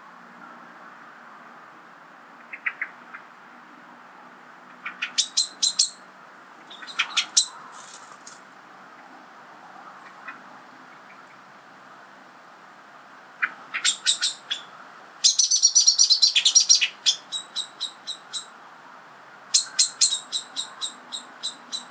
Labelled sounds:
Common Blackbird (Turdus merula)